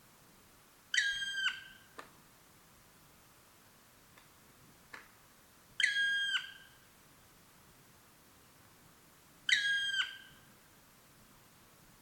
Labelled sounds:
Black Woodpecker (Dryocopus martius)